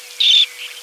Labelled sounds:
Dunlin (Calidris alpina)
- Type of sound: call
- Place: Nordfriesland (near Tönning), Schleswig-Holstein, Germany
- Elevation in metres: 0
- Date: 2023-08-20 20:15